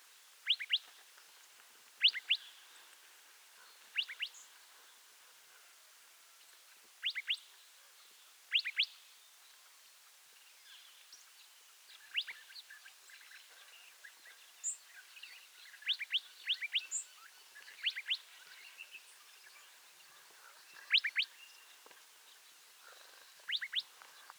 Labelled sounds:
Curve-billed Thrasher (Toxostoma curvirostre)
- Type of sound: call
- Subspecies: celsum
- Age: adult
- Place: Leslie Canyon National Wildlife Refuge, Cochise County, Arizona, United States
- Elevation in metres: 1400
- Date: 2022-10-21 07:07
- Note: not seen; just for the record about call type (Chiricahua celsum)